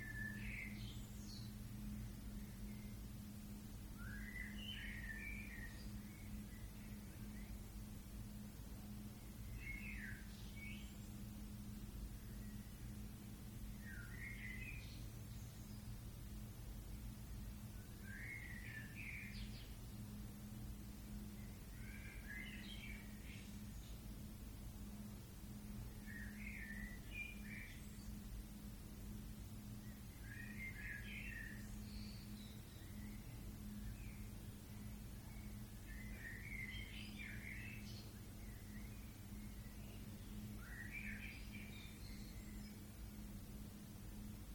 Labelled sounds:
Common Blackbird (Turdus merula)
- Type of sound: song